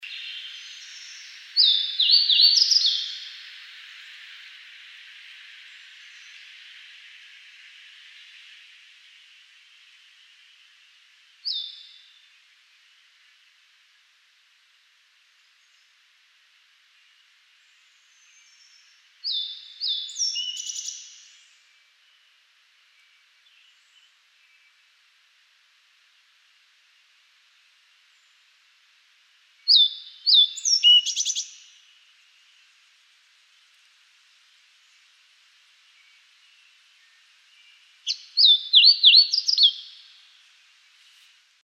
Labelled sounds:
Sooty Fox Sparrow (Passerella unalaschcensis)
- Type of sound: song
- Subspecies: chilcatensis
- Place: Clements Lake, near Stewart, British Columbia, Canada
- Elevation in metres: 100
- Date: 2014-06-24 15:23
- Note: natural vocalization; came out to feed at edge of track and went silent